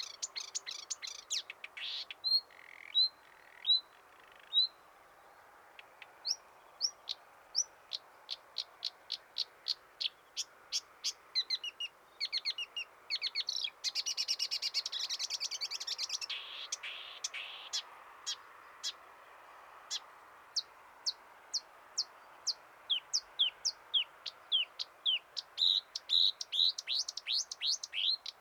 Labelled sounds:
Marsh Warbler (Acrocephalus palustris)
- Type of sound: song